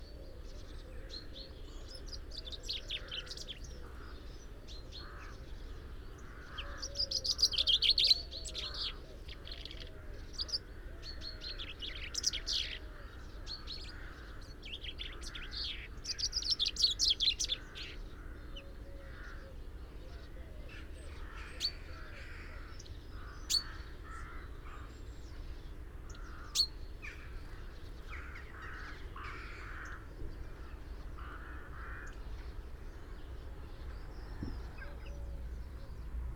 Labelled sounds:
Common Chaffinch (Fringilla coelebs)
- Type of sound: call, song
- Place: Ryedale District (near Helperthorpe), North Yorkshire, England, United Kingdom
- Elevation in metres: 80
- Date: 2018-02-12 07:25